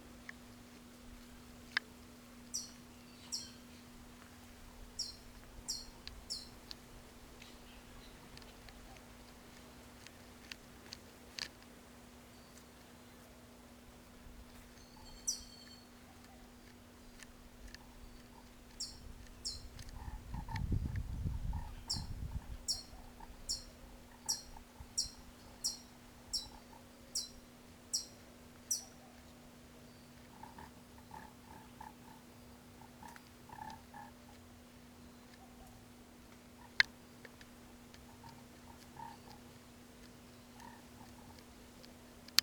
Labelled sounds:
Red-billed Streamertail (Trochilus polytmus)
- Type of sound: call